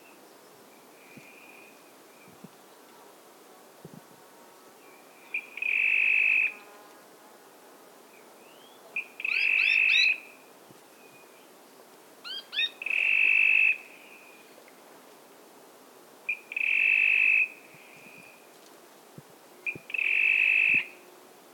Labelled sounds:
Junin Antpitta (Grallaria obscura)
- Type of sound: song